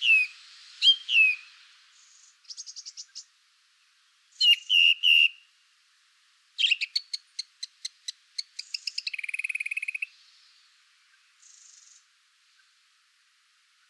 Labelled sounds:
Song Thrush (Turdus philomelos)
- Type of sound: song